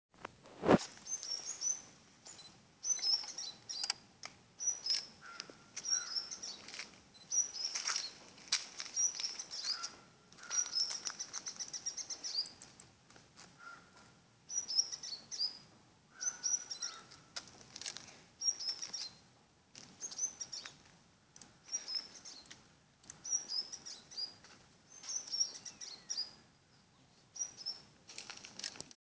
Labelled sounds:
Vigors's Sunbird (Aethopyga vigorsii)
- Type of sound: call
- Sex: male
- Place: Sanjay Gandhi National Park (near Mumbai), Mumbai Suburban, Maharashtra, India
- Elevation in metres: 50
- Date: 2015-01-11 17:30
- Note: Male individual, seen feeding on flower nectar... of "Flame of the Forest" tree... for almost 5-6 mins... photo clicked...!